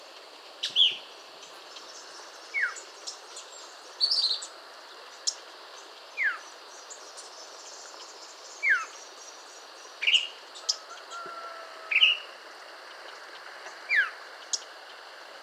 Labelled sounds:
Blue Mockingbird (Melanotis caerulescens)
- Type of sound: mimicry/imitation, song
- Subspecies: caerulescens
- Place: San Pablo Etla, San Pablo Etla, Oaxaca, Mexico
- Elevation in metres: 1700
- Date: 2021-10-23 10:00